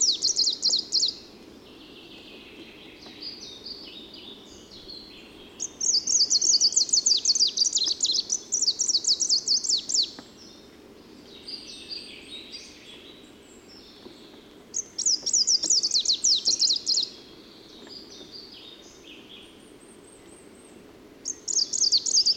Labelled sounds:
Greenish Warbler (Phylloscopus trochiloides)
- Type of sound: song